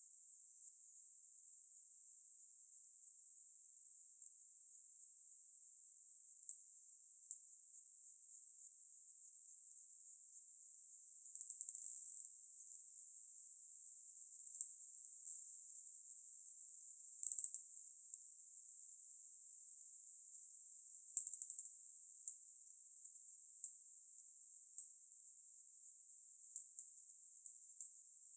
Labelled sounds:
Great Tit (Parus major)